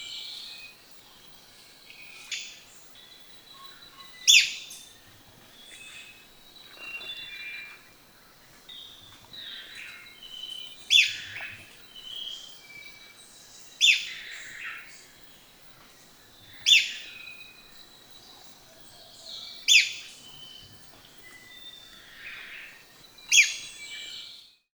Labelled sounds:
Yellow-throated Spadebill (Platyrinchus flavigularis)
- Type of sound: call